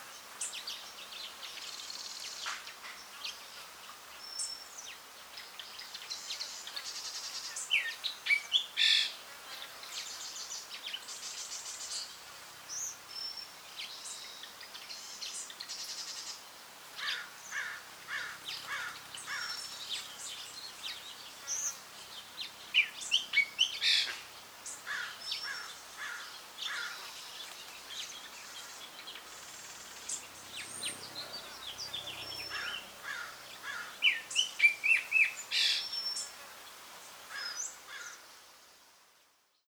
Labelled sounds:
Bullock's Oriole (Icterus bullockii)
- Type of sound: song